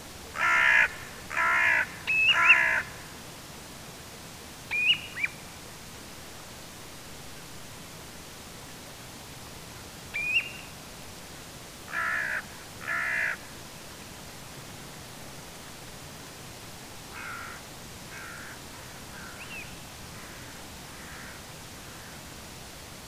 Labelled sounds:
Common Ringed Plover (Charadrius hiaticula)
- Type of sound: nocturnal flight call